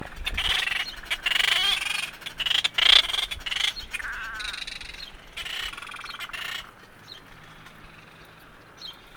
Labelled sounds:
Black Noddy (Anous minutus)
- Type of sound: alarm call, call
- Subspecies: minutus
- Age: adult
- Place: Lady Eliott Island Airstrip (near Bogie), Gladstone Regional, Queensland, Australia
- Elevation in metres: 0
- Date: 2019-11-25 10:55